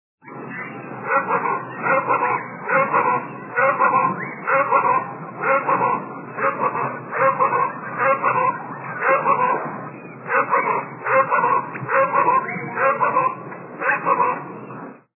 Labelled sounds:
Plain Chachalaca (Ortalis vetula)
- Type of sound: song
- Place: Mexico Nueva Becal, Campeche, Mexico